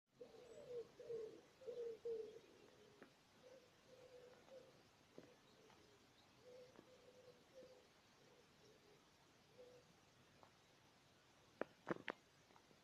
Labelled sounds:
Common Wood Pigeon (Columba palumbus)
- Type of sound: song
- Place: Saint-Quay-Portrieux, Côtes-d'Armor, Bretagne, France
- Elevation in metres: 40
- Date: 2017-07-01 18:55
- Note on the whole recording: (Aussi) Pouillot véloce (Phylloscopus collybita) · song